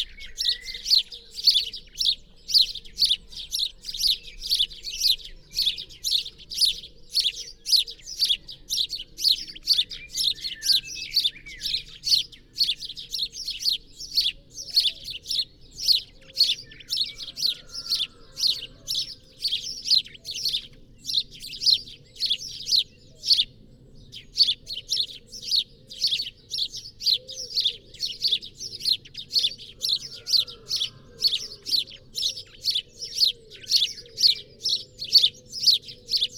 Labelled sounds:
House Sparrow (Passer domesticus)
- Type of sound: call